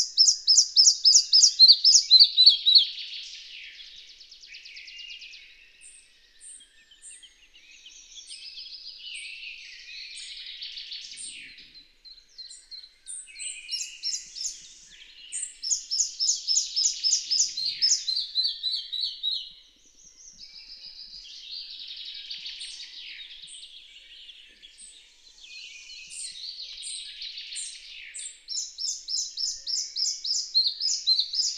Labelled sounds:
Red-breasted Flycatcher (Ficedula parva)
- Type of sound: song